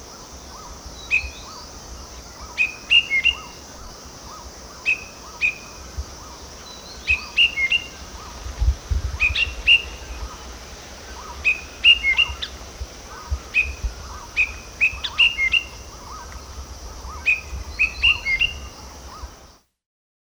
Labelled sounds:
Ashy Bulbul (Hemixos flavala)